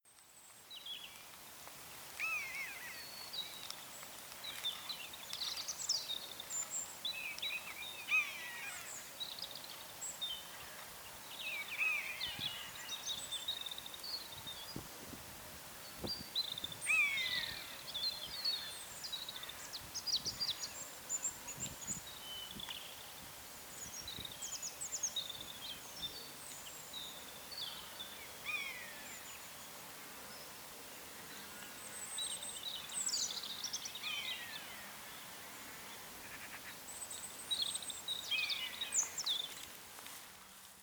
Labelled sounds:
Common Buzzard (Buteo buteo)
- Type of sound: call
- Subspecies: buteo
- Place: Vésenex, Divonne-les-Bains, Ain, France
- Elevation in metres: 500
- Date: 2014-03-07 10:45